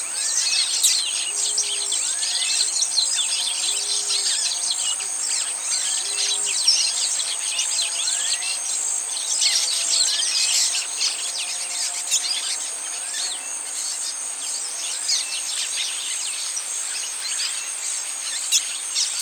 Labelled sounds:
Double-collared Seedeater (Sporophila caerulescens)
- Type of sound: song